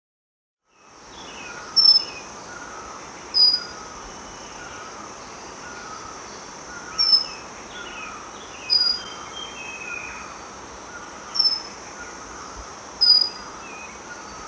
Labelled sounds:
Pygmy Cupwing (Pnoepyga pusilla)
- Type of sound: song
- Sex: male
- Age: adult
- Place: Tashitang-Damji trek, Jigme Dorji NP, Punakha, Bhutan
- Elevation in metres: 2100
- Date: 1994-05-22 12:00